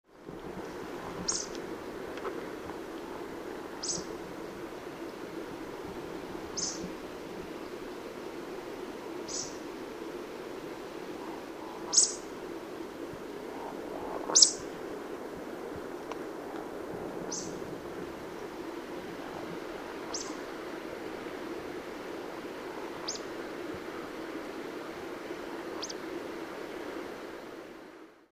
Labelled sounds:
Eurasian Woodcock (Scolopax rusticola)
- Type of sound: song
- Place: Höntönvaara, Lieksa, Pielisen Karjala, North Karelia, Finland
- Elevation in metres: 190
- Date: 2010-04-13 21:00
- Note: Bird in display flight over mixed forest. Recording equipment: Telinga Pro 7 Stereo Dat Mic, Tascam HD P2